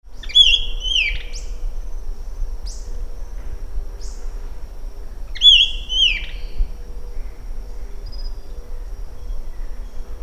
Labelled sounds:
Ringed Antpipit (Corythopis torquatus)
- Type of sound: song
- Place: Amazonia Lodge, Alto Madre de Dios, Peru
- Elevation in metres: 700
- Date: 2009-06-05 7:50